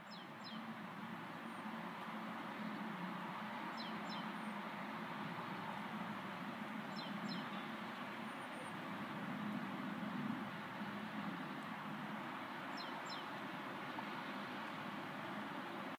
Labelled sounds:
Great Tit (Parus major)
- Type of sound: call
- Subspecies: major
- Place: Chaudfontaine, Liège, Wallonie, Belgium
- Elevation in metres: 100
- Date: 2017-01-08 12:30
- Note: River and traffic in the background